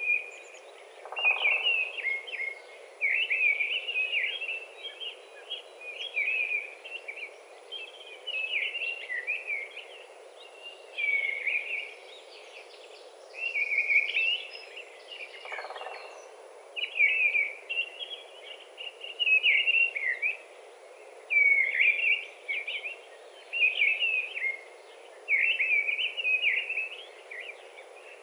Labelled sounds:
Mistle Thrush (Turdus viscivorus)
- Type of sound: song